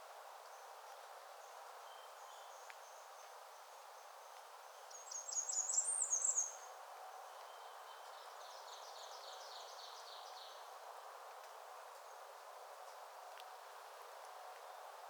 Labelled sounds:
Blackburnian Warbler (Setophaga fusca)
- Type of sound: song